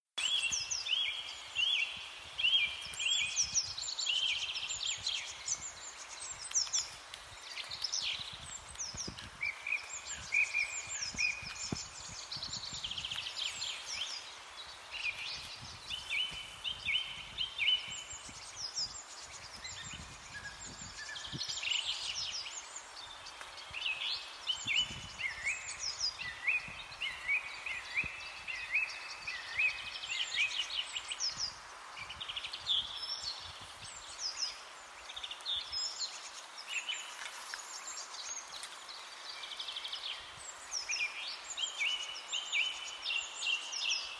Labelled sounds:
Song Thrush (Turdus philomelos)
- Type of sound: song
- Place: Mittelsachsen (near Freiberg), Chemnitz, Sachsen, Germany
- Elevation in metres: 440
- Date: 2020-04-15 17:30
- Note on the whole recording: Throughout the song the bird sat calmly at about 20 metres height in a beech tree. The location of the recording is at a clearing in the northern part of the municipal woods of Freiberg, Saxony